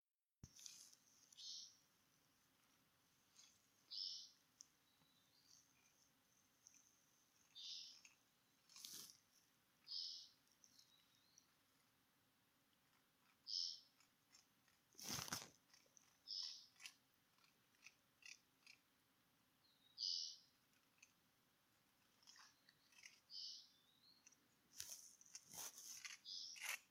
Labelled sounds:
Blue Whistling Thrush (Myophonus caeruleus)
- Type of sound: call
- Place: Mawphlang Sacred Forest, Synrang Kaban, East Khasi Hills, Meghalaya, India
- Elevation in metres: 1800
- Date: 2020-02-18 11:00
- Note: Mixed upland evergreen primary forest. Slight filtering done to reduce background noise